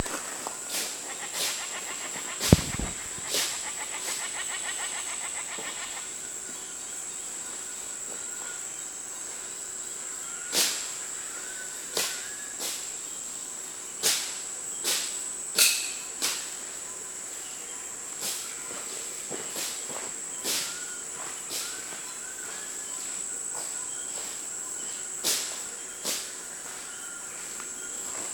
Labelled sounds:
Piping Hornbill (Bycanistes fistulator)
- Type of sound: call
- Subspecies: fistulator
- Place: Ankasa NP Ghana, Ghana
- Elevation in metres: 20
- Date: 2021-11-09 10:30